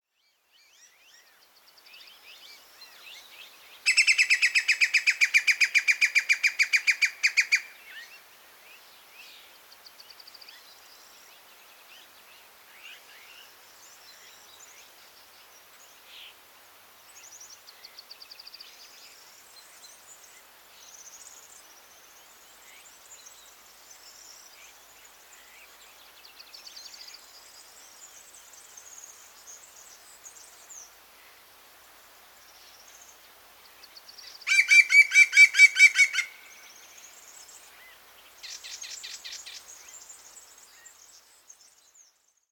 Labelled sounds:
Iberian Green Woodpecker (Picus sharpei)
- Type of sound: call, song
- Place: Valle del Guadiato (near Villaviciosa de Córdoba), Córdoba, Andalucía, Spain
- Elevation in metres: 320
- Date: 2022-05-27